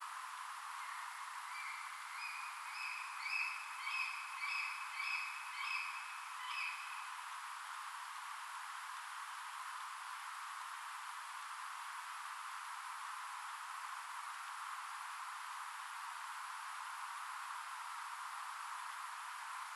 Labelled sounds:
Tawny Owl (Strix aluco)
- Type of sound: call
- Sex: female
- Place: Siebentischwald, Augsburg, Bavarian Swabia, Bavaria, Germany
- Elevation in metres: 500
- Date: 2014-09-03 20:00